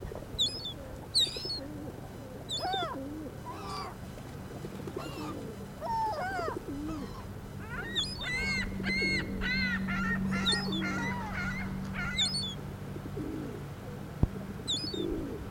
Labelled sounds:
Ring-billed Gull (Larus delawarensis)
- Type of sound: call
- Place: Elizabeth, Union County, New Jersey, United States
- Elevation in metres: 0
- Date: 2021-02-15 03:00